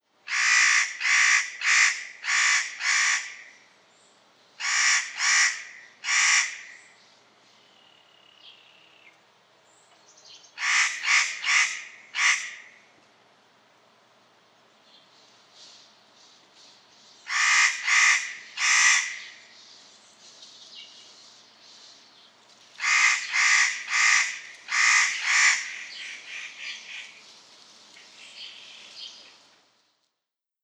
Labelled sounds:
Spotted Nutcracker (Nucifraga caryocatactes)
- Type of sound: call
- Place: Umeå stad, Västerbottens län, Sweden
- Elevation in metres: 10
- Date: 2021-07-13 07:00